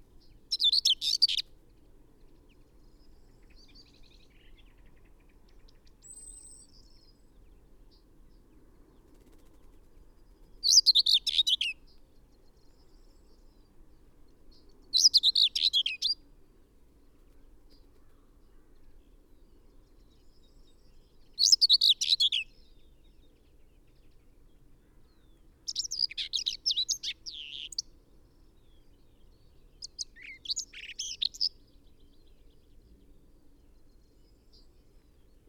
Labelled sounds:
Common Whitethroat (Curruca communis)